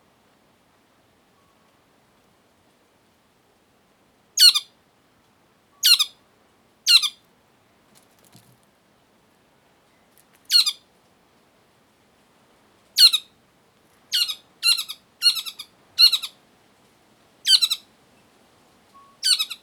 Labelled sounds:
North Island Saddleback (Philesturnus rufusater)
- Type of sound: call